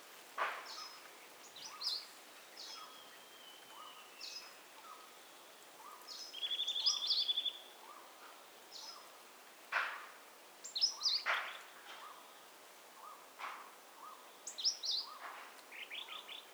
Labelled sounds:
Blyth's Leaf Warbler (Phylloscopus reguloides)
- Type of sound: call